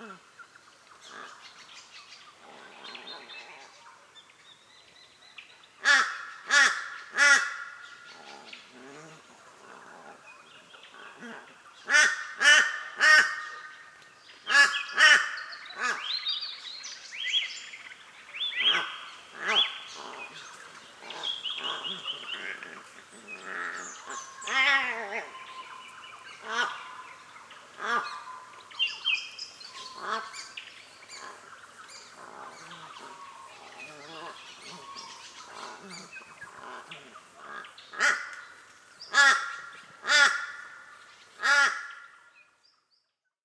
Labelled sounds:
Torresian Crow (Corvus orru)
- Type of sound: call
- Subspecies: cecilae
- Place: Mango Lagoon, Oyala-Thumotang NP, Queensland, Australia
- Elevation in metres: 80
- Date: 2018-08-30 08:30
- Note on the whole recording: Gurgling croaks along with typical calls